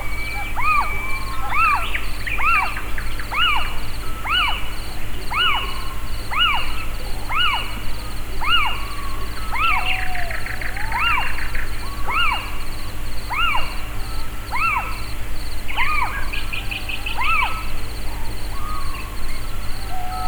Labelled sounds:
Eurasian Scops Owl (Otus scops)